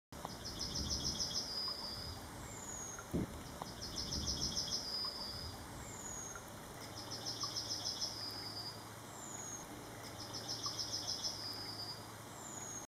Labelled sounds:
Yellowhammer (Emberiza citrinella)
- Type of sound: song
- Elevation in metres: 300
- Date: 2011-05-20 16:05